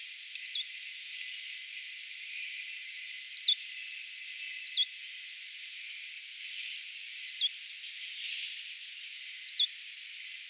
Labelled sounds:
Common Chiffchaff (Phylloscopus collybita)
- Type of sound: call
- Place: Amersfoort, Amersfoort, Utrecht, Netherlands
- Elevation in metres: 0
- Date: 2017-04-13 14:30